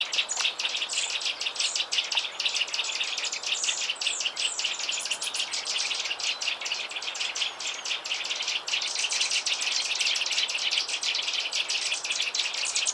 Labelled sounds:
Eurasian Nuthatch (Sitta europaea)
- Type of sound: begging call, call
- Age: juvenile
- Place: Gemeinde Sölden (near Vent), Imst, Tirol, Austria
- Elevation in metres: 2000
- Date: 2017-07-05 09:30